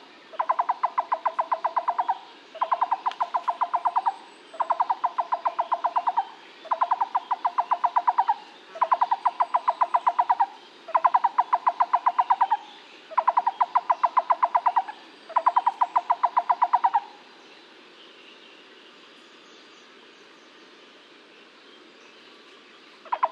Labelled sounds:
Chinese Barbet (Psilopogon faber)
- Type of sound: song